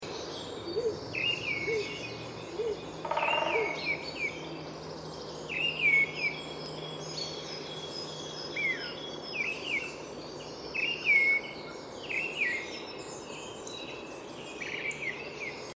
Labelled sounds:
Mistle Thrush (Turdus viscivorus)
- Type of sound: song
- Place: Queen's Wood, Greater London, England, United Kingdom
- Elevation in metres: 80
- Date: 2016-03-11 07:30